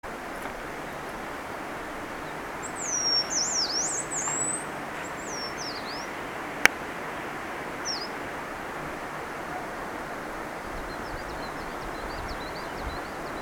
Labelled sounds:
Yellow-browed Warbler (Phylloscopus inornatus)
- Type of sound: duet
- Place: Momskiy Natsional'nyy Ulus, Sakha Republic, Russian Federation
- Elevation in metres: 420
- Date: 2021-06-18 09:30